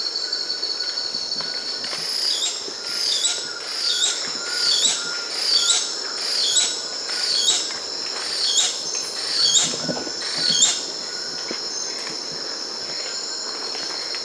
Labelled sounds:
Rufous-necked Puffbird (Malacoptila rufa)
- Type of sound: call
- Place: Parque Nacional da Amazonia, Itaituba, State of Pará, Brazil
- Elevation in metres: 100
- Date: 2023-06-16 07:30